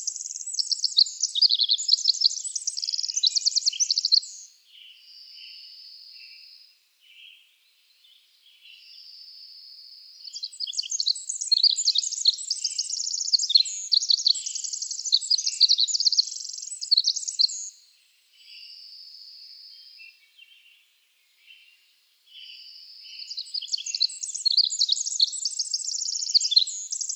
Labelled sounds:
Pacific Wren (Troglodytes pacificus)
- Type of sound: song